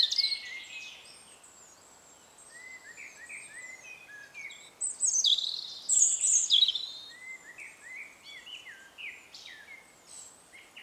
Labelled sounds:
European Robin (Erithacus rubecula)
- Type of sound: song